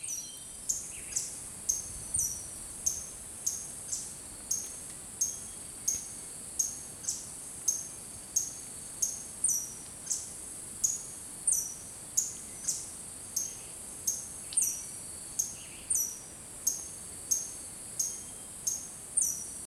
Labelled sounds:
Violet Sabrewing (Campylopterus hemileucurus)
- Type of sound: call
- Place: Montaña El Jilguero, Opatoro, Honduras
- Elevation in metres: 1760
- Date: 2012-07-11